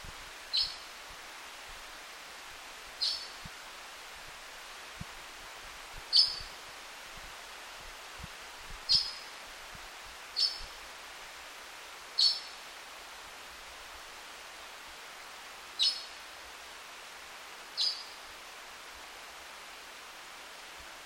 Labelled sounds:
Sri Lanka Blue Magpie (Urocissa ornata)
- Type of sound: call